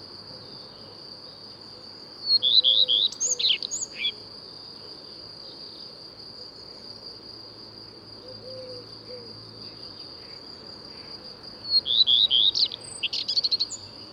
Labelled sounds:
Common Redstart (Phoenicurus phoenicurus)
- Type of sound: song